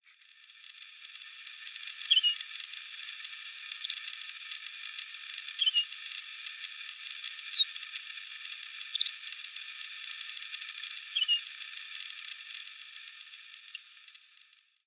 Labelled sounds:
Lapland Longspur (Calcarius lapponicus)
- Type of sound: call
- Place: Vardø, Finnmark, Norway
- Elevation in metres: 0
- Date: 2009-06-18 12:00
- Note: PICTURE